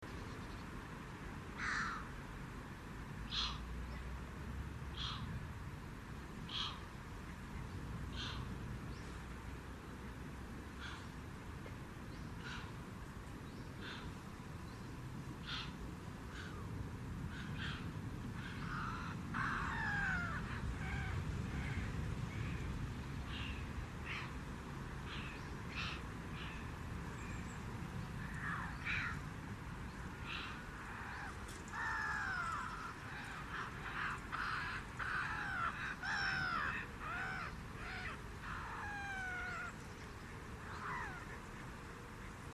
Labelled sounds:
Black-headed Gull (Chroicocephalus ridibundus)
- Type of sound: call
- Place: Genneper Parken, Eindhoven, Noord-Brabant, Netherlands
- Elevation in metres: 20
- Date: 2018-09-15 11:54